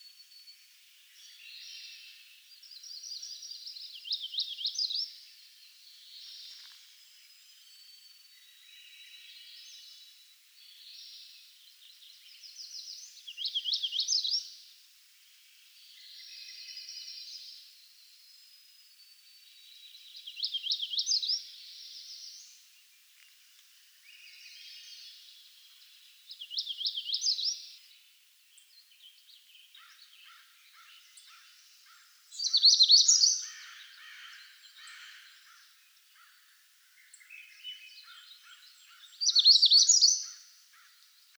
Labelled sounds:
Magnolia Warbler (Setophaga magnolia)
- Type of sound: song